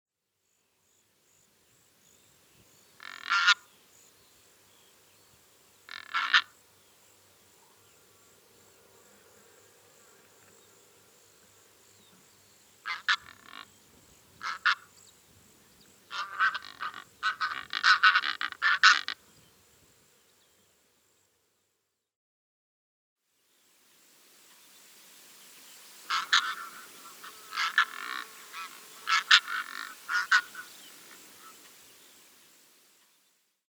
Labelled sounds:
Cape Barren Goose (Cereopsis novaehollandiae)
- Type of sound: call
- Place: Cape Portland, Dorset Council, Tasmania, Australia
- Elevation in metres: 30
- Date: 2019-10-09 11:30